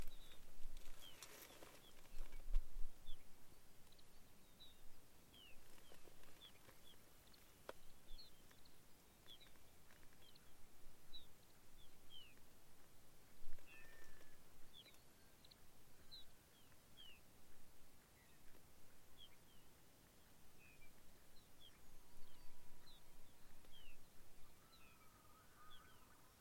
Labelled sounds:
Lapland Longspur (Calcarius lapponicus)
- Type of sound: call
- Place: Fort Smith, Unorganized, Fort Smith Region, Northwest Territories, Canada
- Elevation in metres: 440
- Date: 2019-06-15 04:30